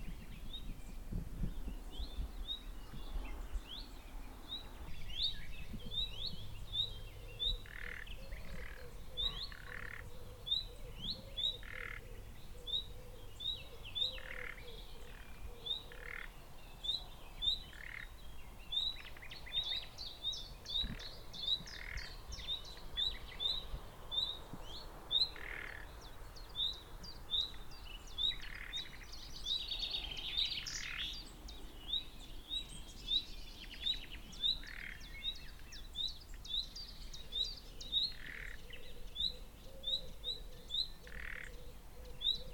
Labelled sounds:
Common Nightingale (Luscinia megarhynchos)
- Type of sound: alarm call